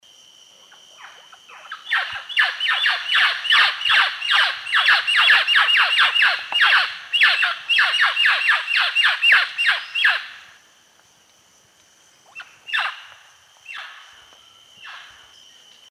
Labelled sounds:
Kawall's Amazon (Amazona kawalli)
- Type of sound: flight call
- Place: Rio Tapajós, Apuí, Amazonas, Brazil
- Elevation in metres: 107
- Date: 2008-03-12 8:11
- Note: DCB 616-9e